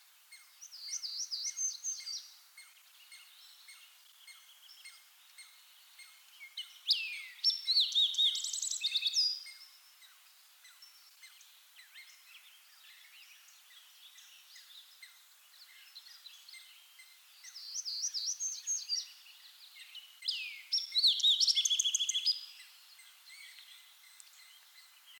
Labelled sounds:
Thick-billed Fox Sparrow (Passerella megarhyncha)
- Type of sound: song